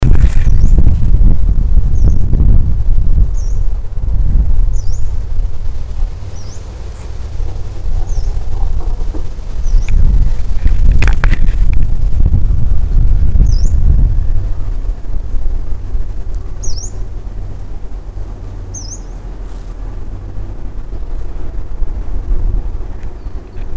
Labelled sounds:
Yellow-browed Warbler (Phylloscopus inornatus)
- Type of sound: call
- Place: Herdlevær, Øygarden, Hordaland, Norway
- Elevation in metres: 0
- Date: 2014-10-06 10:00